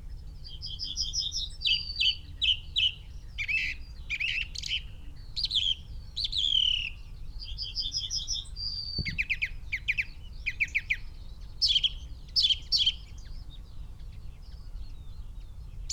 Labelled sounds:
Song Thrush (Turdus philomelos)
- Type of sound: song